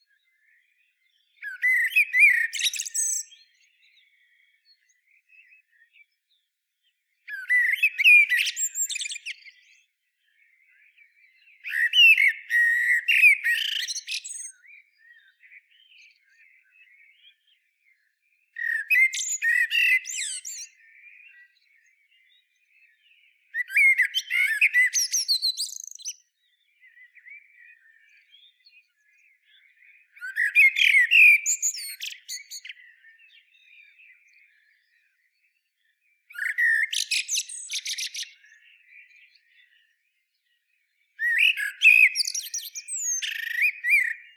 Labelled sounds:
Common Blackbird (Turdus merula)
- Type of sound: song